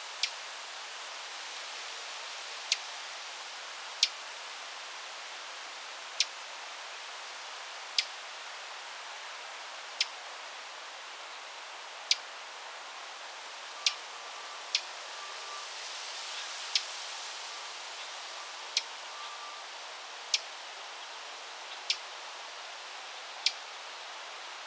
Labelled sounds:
Red Fox Sparrow (Passerella iliaca)
- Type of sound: call